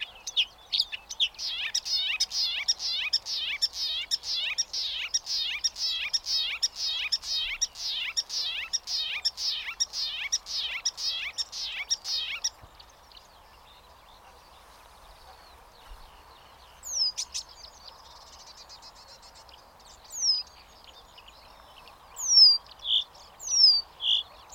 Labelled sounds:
Blyth's Reed Warbler (Acrocephalus dumetorum)
- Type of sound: song